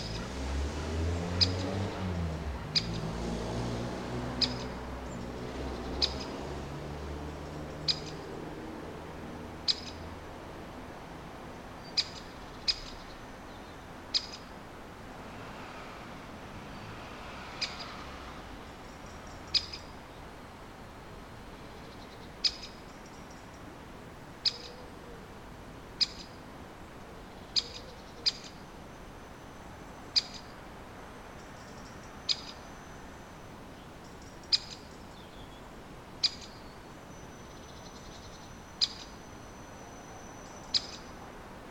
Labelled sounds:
Great Spotted Woodpecker (Dendrocopos major)
- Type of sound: call